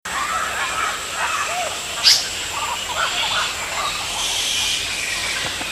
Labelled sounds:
Indian Paradise Flycatcher (Terpsiphone paradisi)
- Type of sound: call
- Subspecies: paradisi
- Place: Kumarakom Bird Reserve, Kerala, India
- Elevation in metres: 0
- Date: 2006-02-10 09:30